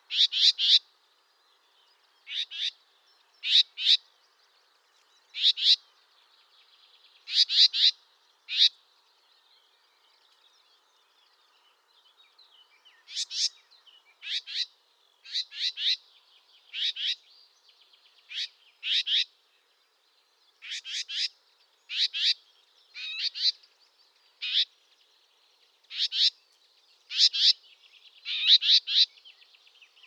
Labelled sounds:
Common Whitethroat (Curruca communis)
- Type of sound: alarm call